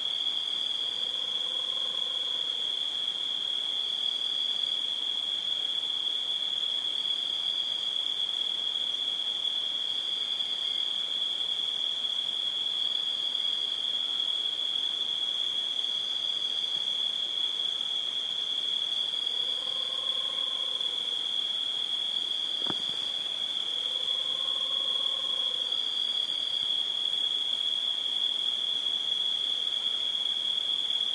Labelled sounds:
West Peruvian Screech Owl (Megascops roboratus)
- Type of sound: song